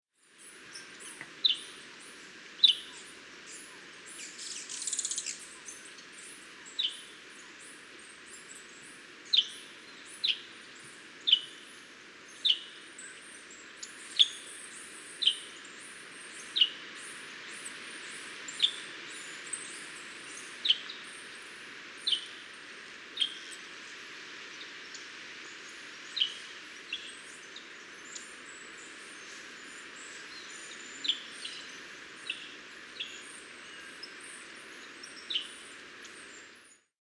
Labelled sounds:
Long-tailed Silky-flycatcher (Ptiliogonys caudatus)
- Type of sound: call
- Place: Mirador de Quetzales, km70 Cerro de la Muerte, San José, Costa Rica
- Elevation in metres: 2750
- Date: 2010-03-18 10:15